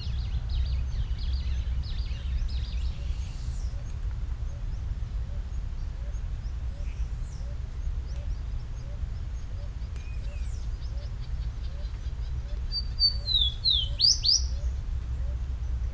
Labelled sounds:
Ruddy-breasted Seedeater (Sporophila minuta)
- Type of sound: song